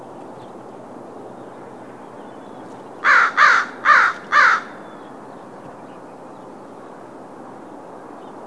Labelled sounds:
American Crow (Corvus brachyrhynchos)
- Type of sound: call
- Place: Bishop, Inyo County, California, United States
- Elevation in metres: 1300
- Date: 2014-11-27 08:00
- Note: Clipped and amplified from longer recording (XC205240 and XC205243 part of same recording). Recording Other species in a suburban neighborhood and the crows were calling